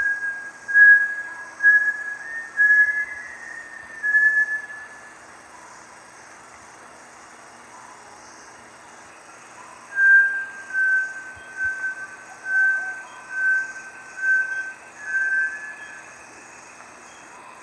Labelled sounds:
Bartlett's Tinamou (Crypturellus bartletti)